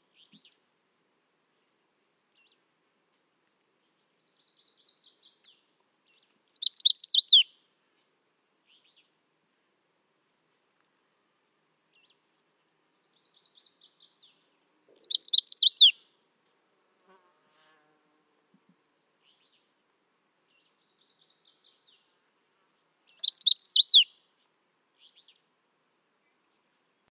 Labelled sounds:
Magnolia Warbler (Setophaga magnolia)
- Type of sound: song